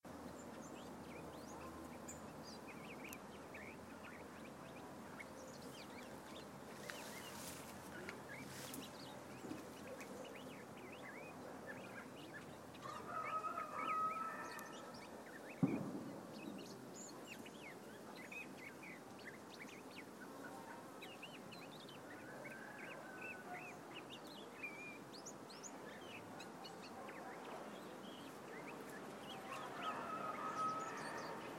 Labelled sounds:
Curve-billed Thrasher (Toxostoma curvirostre)
- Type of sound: song
- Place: Santa María Ahuacatitlán, Cuernavaca, Morelos, Mexico
- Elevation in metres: 2000
- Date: 2015-12-27 14:21
- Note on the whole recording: Alone bird in a softly singing, hidden inside a Bougainvillea shrub. Height of bird: 2-3 m from ground. Old garden in a suburban neighborhood, near to pine-oak forest. Sound recorded with built-in microphones of Sony PCM-M10 recorder. Amplified with Audacity sound editor. Distance of recorder from sound source: 2 meters